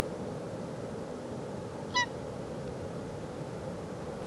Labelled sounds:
Whooper Swan (Cygnus cygnus)
- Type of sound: call
- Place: Tacumshane, Wexford, County Wexford, Ireland
- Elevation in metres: 0
- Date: 2021-12-24 07:00